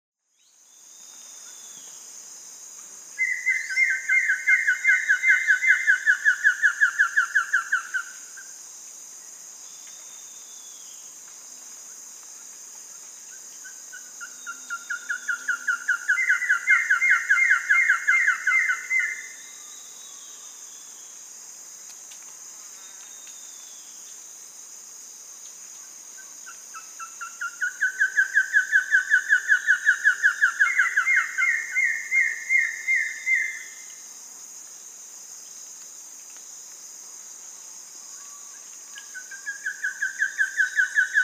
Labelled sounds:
Buff-throated Woodcreeper (Xiphorhynchus guttatus)
- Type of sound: song
- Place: Senador Guiomard, Acre, Brazil
- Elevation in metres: 180
- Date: 2013-07-15 17:30